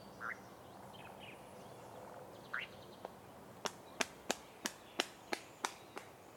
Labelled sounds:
European Nightjar (Caprimulgus europaeus)
- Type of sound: call, flight call
- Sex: male
- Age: adult
- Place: Bernissart, Hainaut, Wallonie, Belgium
- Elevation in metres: 20
- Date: 2021-07-06 22:35
- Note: Due to fact this specie is endangered in Wallonia, to avoid disturbances, the location of the recording is not correct (this my my home, not far from the recording). For the correct location for conservation or scientific purposes, contact me in order to get the coordinates. Recorded with ME66 and Mixpre3. Not edited recording. Same as XC661830, XC661831, XC661832, XC661833